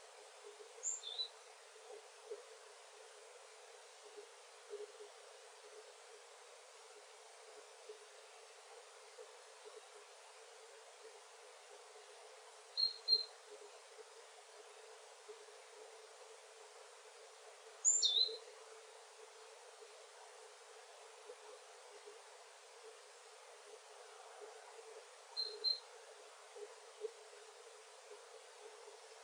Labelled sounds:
Great Tit (Parus major)
- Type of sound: call